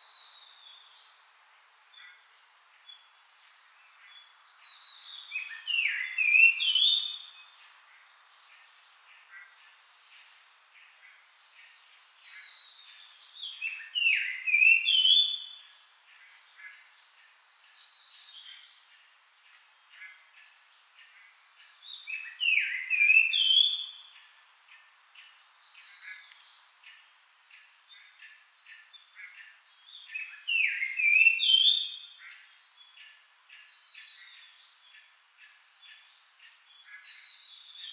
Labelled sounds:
Nava's Wren (Hylorchilus navai)
- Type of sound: song